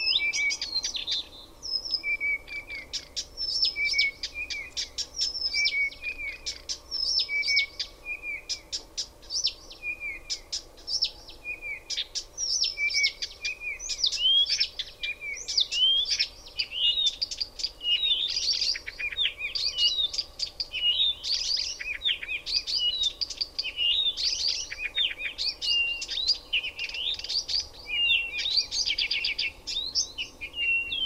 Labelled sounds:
Blyth's Reed Warbler (Acrocephalus dumetorum)